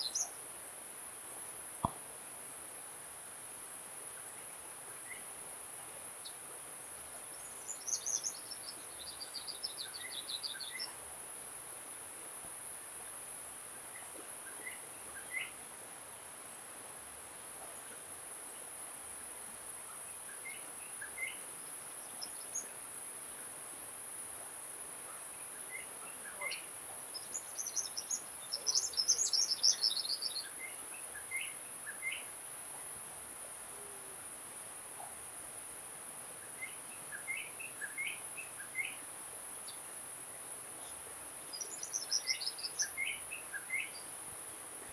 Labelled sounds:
Northern Double-collared Sunbird (Cinnyris reichenowi)
- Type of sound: masl song
- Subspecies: reichenowi
- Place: Naro Maro River Lodge, Kenya
- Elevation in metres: 2155
- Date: 2023-04-07 17:00